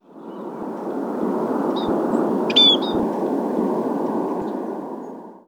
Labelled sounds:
Scaly-breasted Munia (Lonchura punctulata)
- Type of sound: call, pi-peep
- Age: adult
- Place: Laguna Lake, San Luis Obispo County, California, United States
- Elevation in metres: 40
- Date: 2021-11-28 8:55
- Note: Scaly-breasted Munia were seen this day, but these two call notes snuck in as I was narrating about the Kingbirds, and were not seen. I believe there are two individuals in this recording, one distant. I edited out my talking (Sennheiser ME62 omni mic, 24 inch Roché parabola, Marantz PMD 661). The other call note is here: XC689439 , likely the same individual